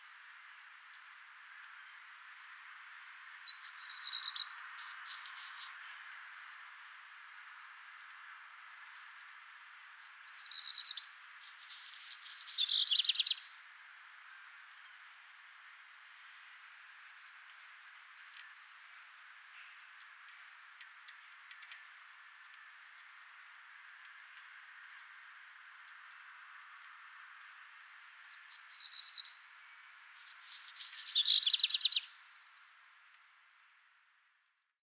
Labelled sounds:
Black Redstart (Phoenicurus ochruros)
- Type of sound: song